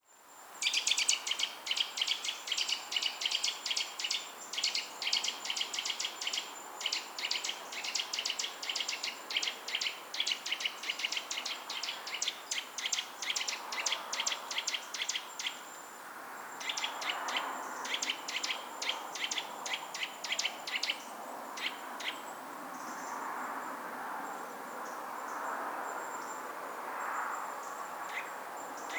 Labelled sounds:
Eurasian Nuthatch (Sitta europaea)
- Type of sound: call
- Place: Marnaves, Tarn, Occitanie, France
- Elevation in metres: 220
- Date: 2016-11-27 13:35
- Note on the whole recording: Same bird as XC354436. High-pass filtered (1000Hz, 6dB)